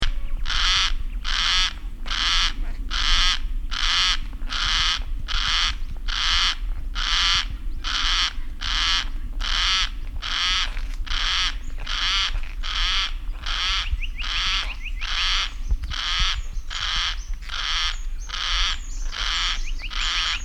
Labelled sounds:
Yellow-tailed Black Cockatoo (Zanda funerea)
- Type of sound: call
- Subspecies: funerea
- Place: Mogo Creek, Yengo National Park, New South Wales, Australia
- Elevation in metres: 240